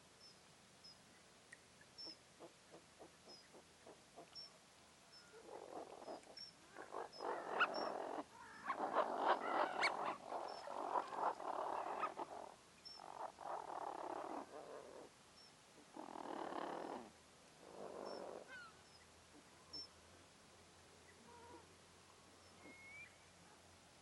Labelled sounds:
Eurasian Wigeon (Mareca penelope)
- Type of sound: call
- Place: Barleycove, County Cork, Ireland
- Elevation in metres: 0
- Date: 2022-12-10 08:00